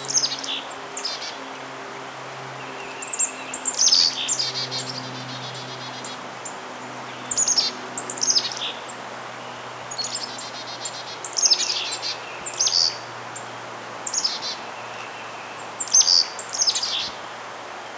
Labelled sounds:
Carolina Chickadee (Poecile carolinensis)
- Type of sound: call